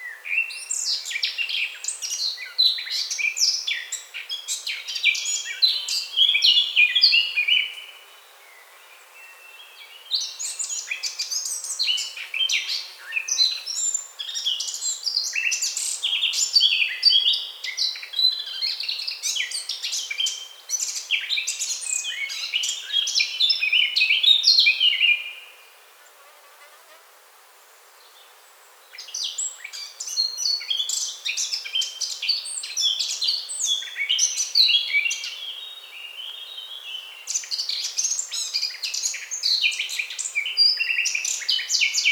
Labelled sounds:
Eurasian Blackcap (Sylvia atricapilla)
- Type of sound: song